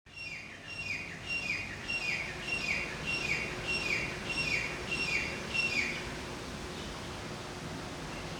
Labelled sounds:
Common Myna (Acridotheres tristis)
- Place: Wailea-Makena, Maui County, Hawaii, United States
- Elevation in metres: 10
- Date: 2023-12-02 07:36
- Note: Recorded on an iPhone using the ChirpOMatic app